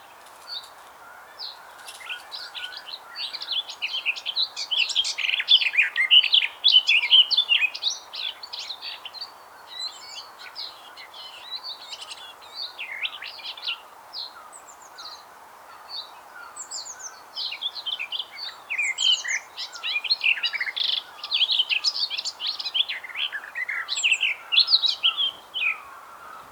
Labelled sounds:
Garden Warbler (Sylvia borin)